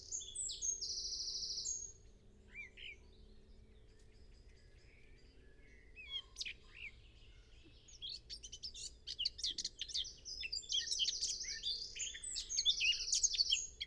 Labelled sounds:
Eurasian Blackcap (Sylvia atricapilla)
- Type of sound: song
- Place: Ryedale District (near West Lutton), North Yorkshire, England, United Kingdom
- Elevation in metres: 100
- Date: 2017-05-02 07:33